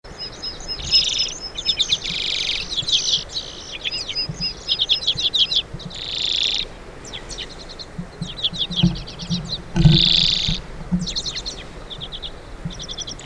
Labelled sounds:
Lesser Redpoll (Acanthis cabaret)
- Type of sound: song
- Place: Monno, Provincia di Brescia, Lombardia, Italy
- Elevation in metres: 2100
- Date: 2016-06-27 14:10